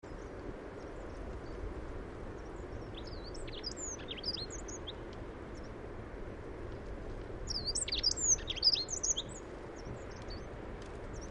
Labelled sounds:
Dunnock (Prunella modularis)
- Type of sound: alarm call, song
- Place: Norrål, Sala, Västmanlands län, Sweden
- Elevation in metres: 130
- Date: 2015-06-12 18:30
- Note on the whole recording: Far out in forestfire area (2014) about 4km male and female